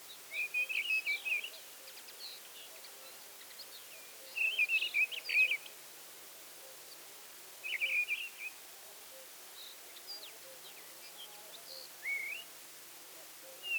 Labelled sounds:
Mistle Thrush (Turdus viscivorus)